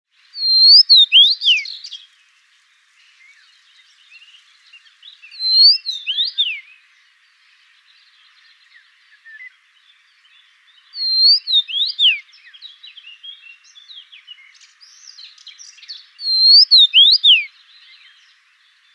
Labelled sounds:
Common Rosefinch (Carpodacus erythrinus)
- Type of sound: flight call, song
- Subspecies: erythrinus
- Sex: male
- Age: adult
- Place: Kraków, Kraków, Małopolskie, Poland
- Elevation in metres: 200
- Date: 2022-05-15 08:00